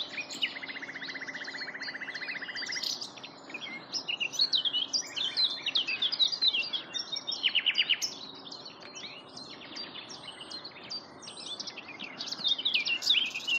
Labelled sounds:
Common Nightingale (Luscinia megarhynchos)
- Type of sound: song